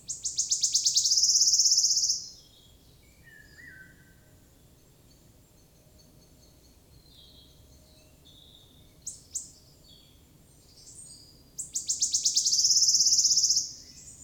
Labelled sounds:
Wood Warbler (Phylloscopus sibilatrix)
- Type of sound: song